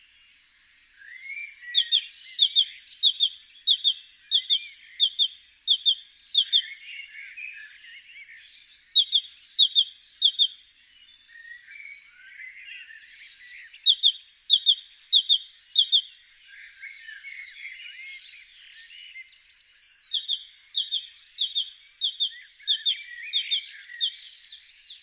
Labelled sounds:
Great Tit (Parus major)
- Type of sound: song